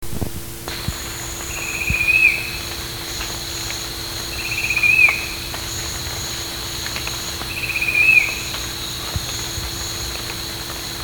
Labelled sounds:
Spot-winged Antshrike (Pygiptila stellaris)
- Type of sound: song
- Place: Kapawi Lodge, 170km SE Puyo, Pastaza Province, Ecuador
- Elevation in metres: 260
- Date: 2001-04-08 07:30